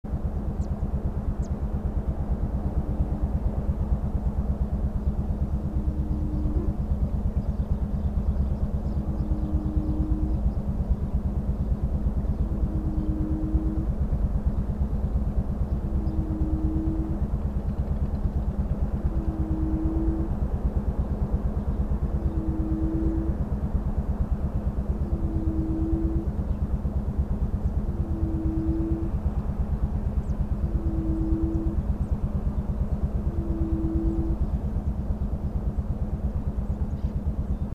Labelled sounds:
Common Buttonquail (Turnix sylvaticus)
- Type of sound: song
- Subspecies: sylvaticus
- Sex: female
- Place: sidi moussa-oualidia, el jadida, marruecos, Morocco
- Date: 2017-06-19
- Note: Sesión 7 de canto de una hembra. El ejemplar estaba muy activo cantando cada 2 o 3 minutos, algo poco usual, y lo hizo desde el amanecer hasta media mañana. El torillo andaluz tiene una interesante inversión en los papeles sexuales poco frecuente en las aves, ya que la hembra, que es más colorida y casi un tercio mayor que el macho, canta y defiende el territorio mientras que él es quien incuba y cuida de los polluelos